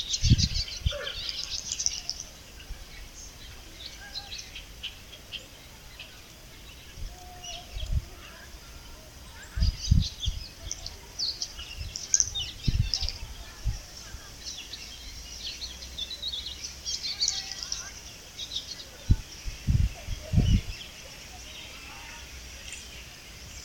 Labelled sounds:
Ethiopian Swallow (Hirundo aethiopica)